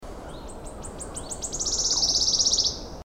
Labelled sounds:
Wood Warbler (Phylloscopus sibilatrix)
- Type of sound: song
- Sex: male
- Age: adult
- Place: Texel - Staatsbossen - Ockusweg, Netherlands
- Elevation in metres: 0
- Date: 2021-05-07 08:30